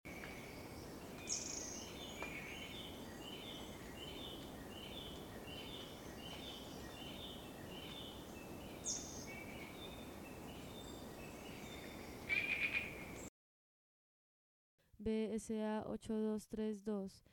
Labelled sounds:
Grey-breasted Wood Wren (Henicorhina leucophrys)
- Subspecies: leucophrys